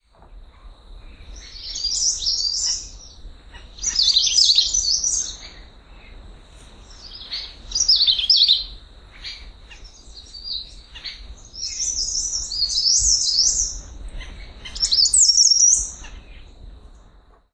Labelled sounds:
Hainan Leaf Warbler (Phylloscopus hainanus)
- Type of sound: song
- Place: Jianfengling, Hainan, China
- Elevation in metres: 1000
- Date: 2014-01-06 11:30